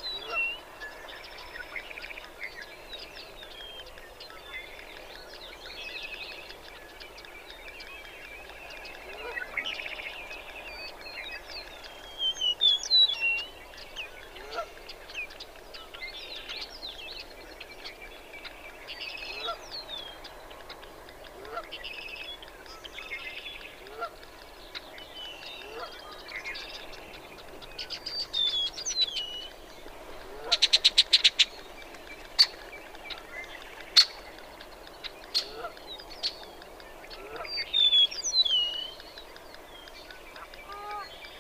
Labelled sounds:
Yellow Rail (Coturnicops noveboracensis)
- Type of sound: song